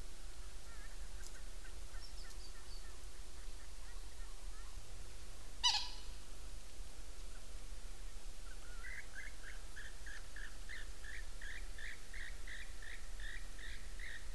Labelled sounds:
Common Moorhen (Gallinula chloropus)
- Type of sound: call